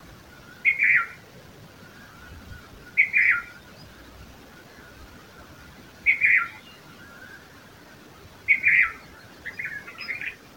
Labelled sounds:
Red-vented Bulbul (Pycnonotus cafer)
- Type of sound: call, song
- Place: Medavakkam Koot Road (near Chennai), Kanchipuram, Tamil Nadu, India
- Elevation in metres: 20
- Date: 2020-06-27 06:00
- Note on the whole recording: Bird calling during courtship